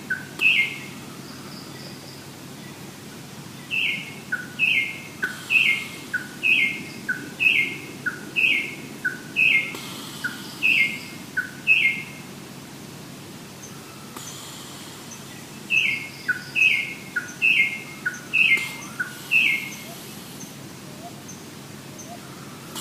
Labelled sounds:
Greater Racket-tailed Drongo (Dicrurus paradiseus)